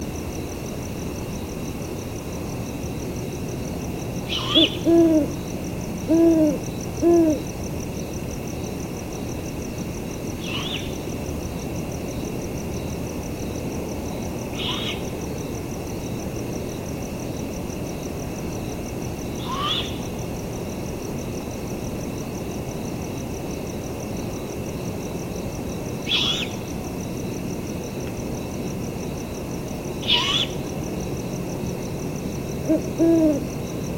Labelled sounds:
Great Horned Owl (Bubo virginianus)
- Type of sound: begging call, call
- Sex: female, male
- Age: juvenile
- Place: East Loma Alta Drive, Altadena, Los Angeles County, California, United States
- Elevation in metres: 460
- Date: 2016-09-10 01:01
- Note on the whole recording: Begging calls by a HY female and hoots by an adult male recorded at a range of about 50 meters. Recorded in a suburban area adjacent to extensive chaparral. Equipment: Sony PCM-M10, Sennheiser ME62, and a 22 inch Telinga dish. Modifications to the file: none